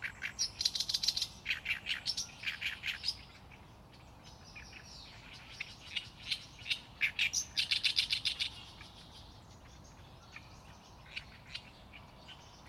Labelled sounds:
Oriental Reed Warbler (Acrocephalus orientalis)
- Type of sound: song